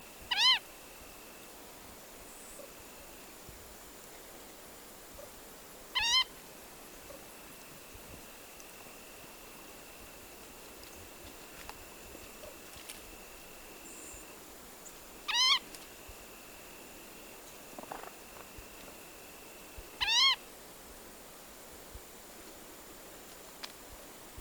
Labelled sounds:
Green-tailed Towhee (Pipilo chlorurus)
- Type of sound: call
- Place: Reserva Monte Mojino, Sonora, Mexico
- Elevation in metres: 320
- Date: 2013-12-19 09:00
- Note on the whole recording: Calling from dense vegetation close to the water